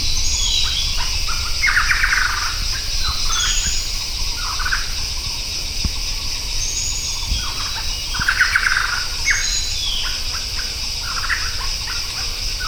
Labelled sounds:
Collared Babbler (Gampsorhynchus torquatus)
- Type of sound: call
- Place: Maxwell Trail, Fraser's Hill, Malaysia
- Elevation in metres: 1200
- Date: 2019-06-15 16:00
- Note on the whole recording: Calls from a group of 9 birds foraging slowly through the trees